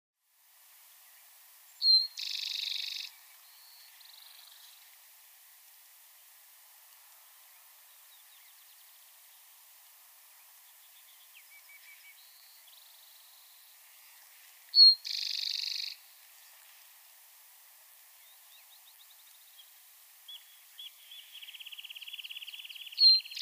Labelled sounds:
Spotted Towhee (Pipilo maculatus)
- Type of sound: song
- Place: Sheephead Mt Rd by I-8 rest area, N of Buckman Springs Rd, Cleveland National Forest, San Diego Co, California, United States
- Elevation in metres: 1400
- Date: 2013-04-26 08:06